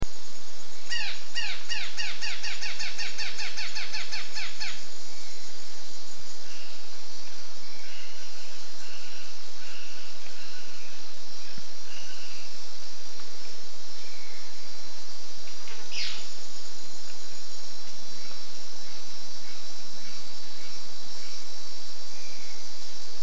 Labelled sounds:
Grey-hooded Flycatcher (Mionectes rufiventris)
- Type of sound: song
- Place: Reserva Ecológica de Guapiaçu, RJ, Brazil
- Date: 2006-09-13 10:10